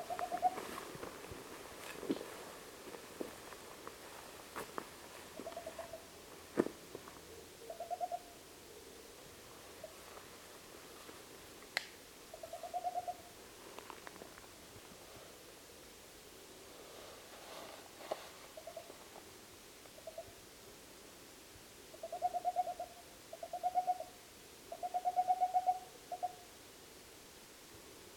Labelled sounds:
Boreal Owl (Aegolius funereus)
- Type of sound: song